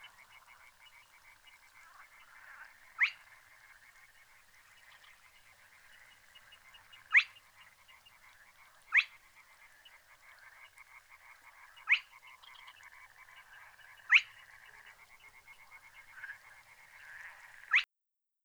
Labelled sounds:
Spotted Crake (Porzana porzana)
- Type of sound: song